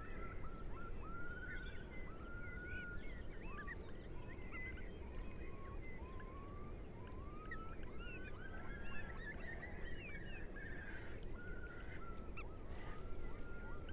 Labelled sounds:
Eurasian Curlew (Numenius arquata)